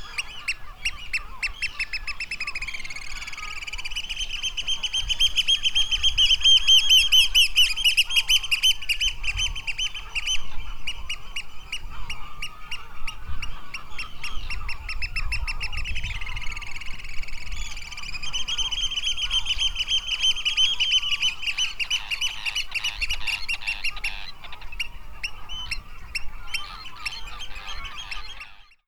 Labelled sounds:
Eurasian Oystercatcher (Haematopus ostralegus)
- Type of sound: song